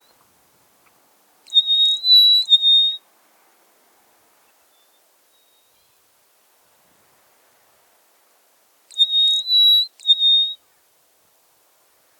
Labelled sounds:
Rosy-patched Bushshrike (Telophorus cruentus)
- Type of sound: song
- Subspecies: hilgerti
- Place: Yabello-mega road, Ethiopia
- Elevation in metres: 1500
- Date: 2011-02-08 14:40